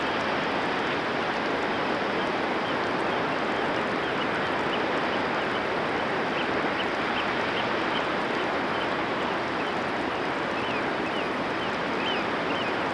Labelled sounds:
Eurasian Oystercatcher (Haematopus ostralegus)
- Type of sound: call, flight call, nocturnal flight call
- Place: Ouessant, Finistère, Bretagne, France
- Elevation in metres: 30
- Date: 2020-08-18 01:00